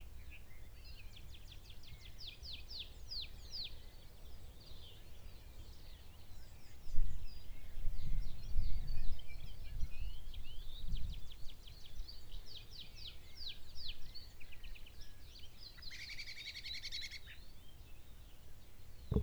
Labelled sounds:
Atlantic Canary (Serinus canaria)
- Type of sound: song
- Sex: male
- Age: adult
- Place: Pedro Miguel, Horta, Azores, Portugal
- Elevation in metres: 400
- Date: 2023-04-16 20:26